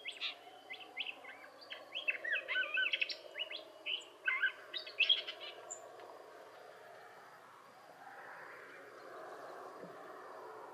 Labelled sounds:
Curve-billed Thrasher (Toxostoma curvirostre)
- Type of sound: song